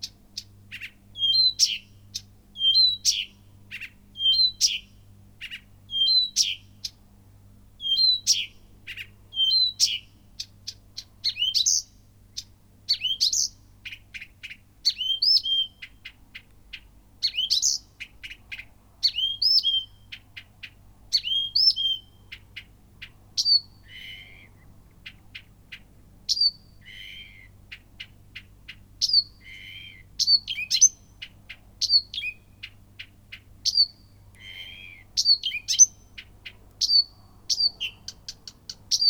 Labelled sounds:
Blyth's Reed Warbler (Acrocephalus dumetorum)